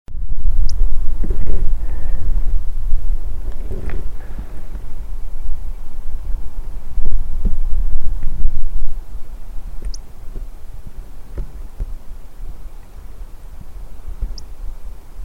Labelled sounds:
Taczanowski's Ground Tyrant (Muscisaxicola griseus)
- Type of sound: call
- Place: Chectapuquio Valley, Cusco, Peru
- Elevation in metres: 4550
- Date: 2009-06-18 11:05